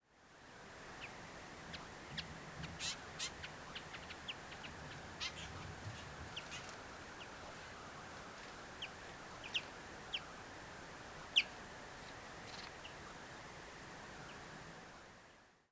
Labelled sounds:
Brambling (Fringilla montifringilla)
- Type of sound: flight call
- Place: Schlappinerjoch, Gargellen, Bez. Bludenz, Vorarlberg, Austria
- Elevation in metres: 2200
- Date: 2021-10-25 08:40